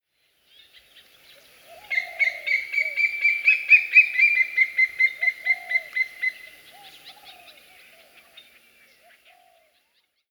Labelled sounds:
Asian Koel (Eudynamys scolopaceus)
- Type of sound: call
- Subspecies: malayanus
- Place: Thai Samakkhi Village, Amphoe Wang Nam Khiao, Chang Wat Nakhon Ratchasima, Thailand
- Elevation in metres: 440
- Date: 2018-05-05 16:55